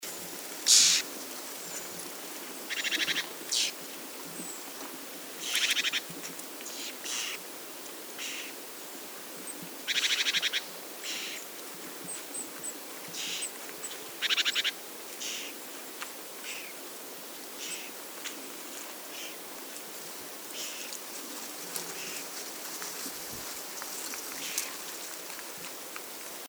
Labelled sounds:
Eurasian Wren (Troglodytes troglodytes)
- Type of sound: call
- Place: Białowieża Forest, Poland
- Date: 2009-12-06 09:30
- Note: frightening call, can be hearted from 2-3 m distance